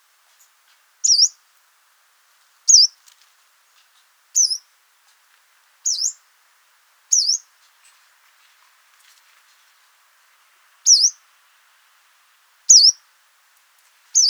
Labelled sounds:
Yellow-browed Warbler (Phylloscopus inornatus)
- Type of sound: call